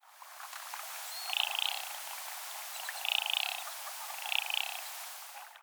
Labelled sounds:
Puna Teal (Spatula puna)
- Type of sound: call
- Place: Parinacota, XV Region, Chile
- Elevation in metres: 4400
- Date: 2019-08-03 10:00